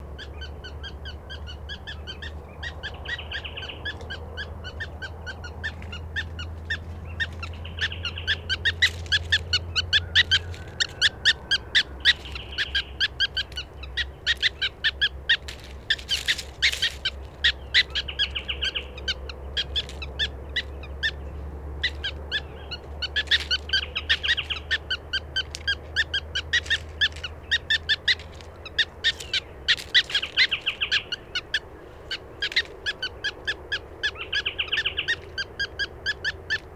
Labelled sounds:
Des Murs's Wiretail (Sylviorthorhynchus desmurii)
- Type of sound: call
- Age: adult
- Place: Los Muermos, Llanquihue, Los Lagos, Chile
- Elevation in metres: 80
- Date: 2023-08-23 18:20
- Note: individual calling while feeding on chusquea sp